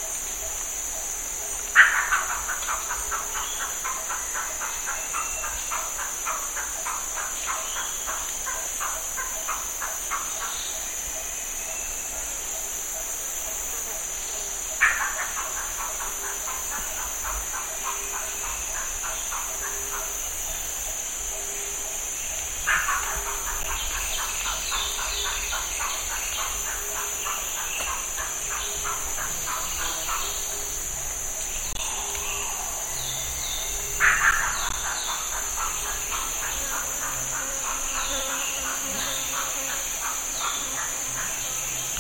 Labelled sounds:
Malayan Peacock-Pheasant (Polyplectron malacense)
- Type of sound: song